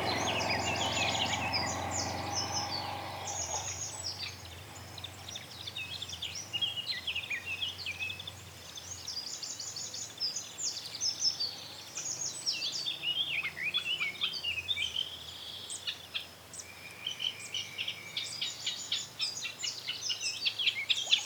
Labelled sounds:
Eurasian Reed Warbler (Acrocephalus scirpaceus)
- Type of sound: song